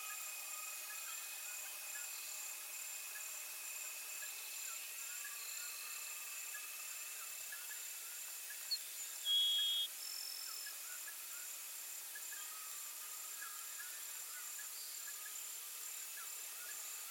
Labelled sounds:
Grassland Sparrow (Ammodramus humeralis)
- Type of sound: song